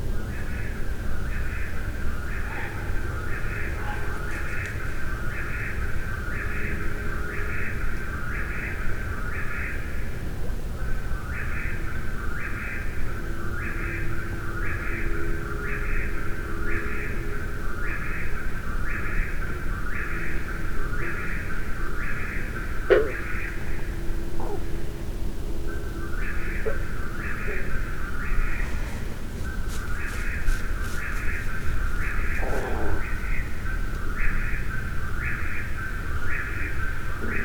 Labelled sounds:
Eastern Whip-poor-will (Antrostomus vociferus)